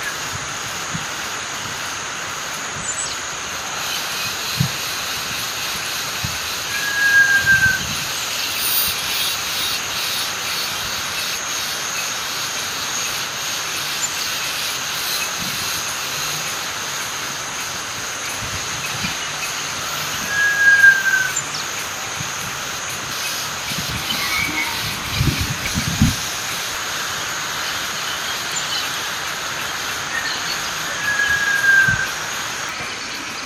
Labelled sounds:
Sunbittern (Eurypyga helias)
- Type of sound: song